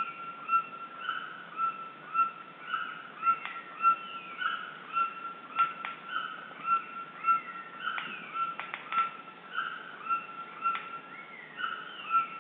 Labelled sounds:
Scaled Ground Cuckoo (Neomorphus squamiger)